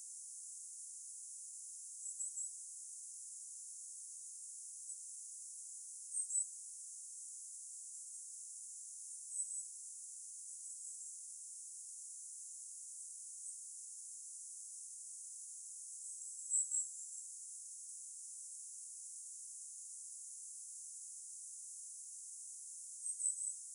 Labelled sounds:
Goldcrest (Regulus regulus)
- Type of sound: call